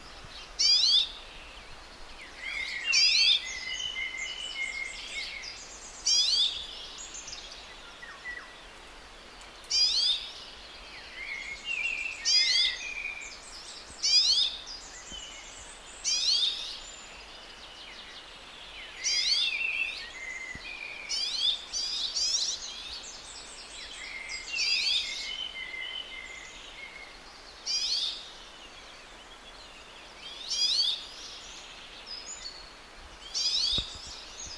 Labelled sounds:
Rock Sparrow (Petronia petronia)
- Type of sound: call
- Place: Ronda (Tajo del Abanico), Málaga, Andalucía, Spain
- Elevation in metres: 650
- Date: 2020-05-19 08:30